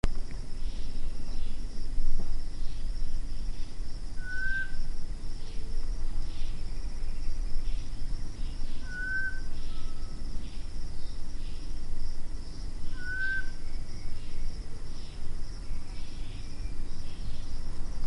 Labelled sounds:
Lesser Ground Cuckoo (Morococcyx erythropygus)
- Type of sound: call
- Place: El Sumidero, Tuxtla Gutierrez, Chiapas, Mexico
- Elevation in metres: 1200
- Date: 2007-06-19 11:15